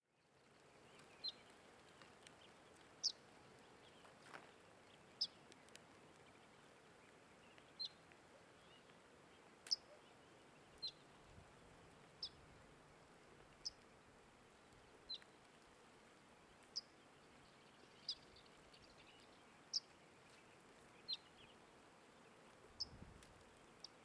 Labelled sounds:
Cretzschmar's Bunting (Emberiza caesia)
- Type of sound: call
- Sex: male
- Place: Stavrovouni, Larnaka, Cyprus
- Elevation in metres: 240
- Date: 2013-03-22 06:39
- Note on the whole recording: calls of a perched male